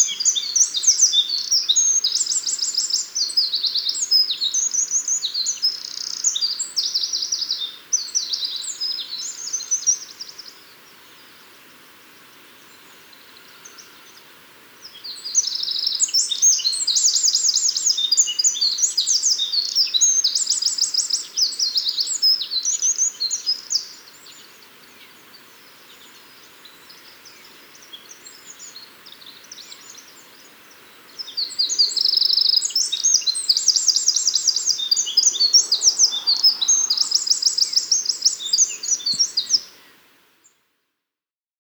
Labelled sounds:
Eurasian Wren (Troglodytes troglodytes)
- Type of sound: song